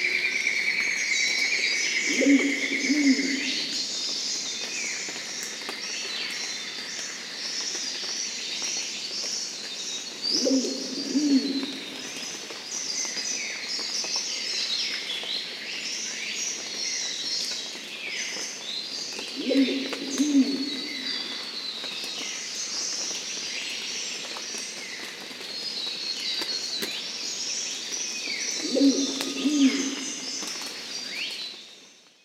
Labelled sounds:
Wompoo Fruit Dove (Ptilinopus magnificus)
- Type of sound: song